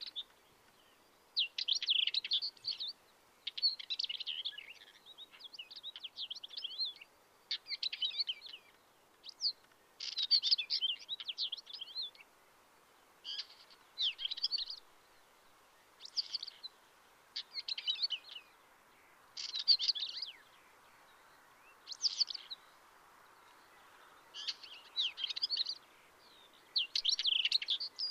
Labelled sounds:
Northern Wheatear (Oenanthe oenanthe)
- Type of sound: song